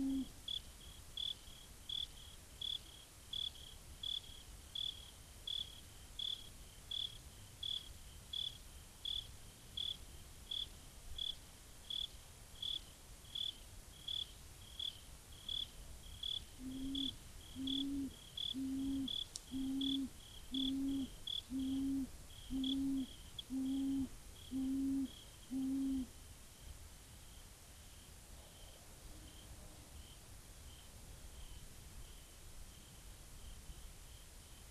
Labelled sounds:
Tawny Frogmouth (Podargus strigoides)
- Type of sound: call